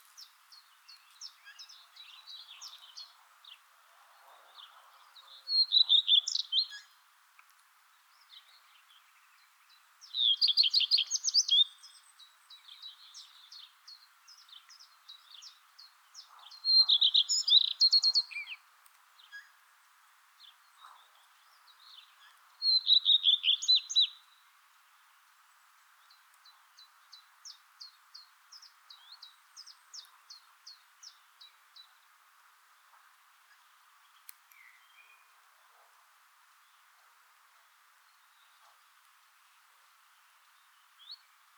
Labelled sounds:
Common Redstart (Phoenicurus phoenicurus)
- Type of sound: song